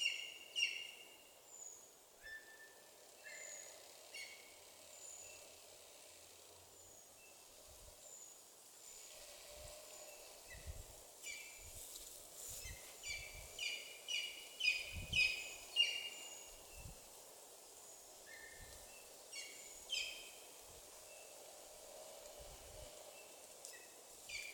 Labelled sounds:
Lesser Spotted Eagle (Clanga pomarina)